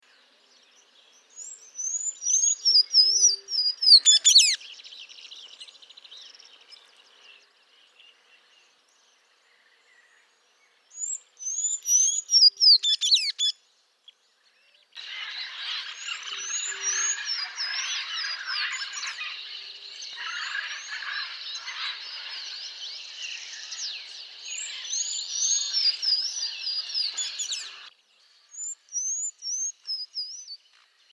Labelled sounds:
Sayaca Tanager (Thraupis sayaca)
- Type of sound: song
- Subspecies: obscura
- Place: Reserva Paraba Frente Roja (Armonia), Departamento de Cochabamba, Bolivia
- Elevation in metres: 1500
- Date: 2021-11-21 05:41